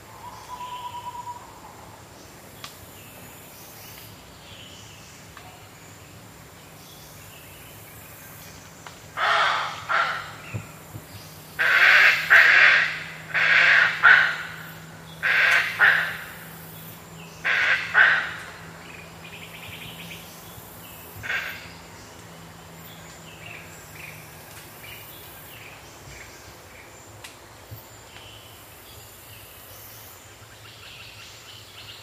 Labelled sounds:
Black Hornbill (Anthracoceros malayanus)
- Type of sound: call